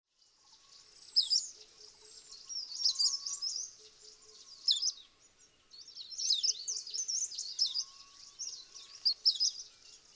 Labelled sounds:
Hume's Leaf Warbler (Phylloscopus humei)
- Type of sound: call
- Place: Cloud's End, Uttarakhand, India
- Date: 2019-04-18 5:54